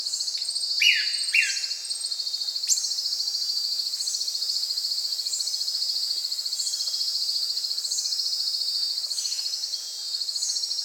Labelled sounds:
Brownish Twistwing (Cnipodectes subbrunneus)
- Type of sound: song
- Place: Reserva Natural Palmarí, Rio Javarí, AM, Brazil
- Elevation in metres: 80
- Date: 2018-09-11 08:00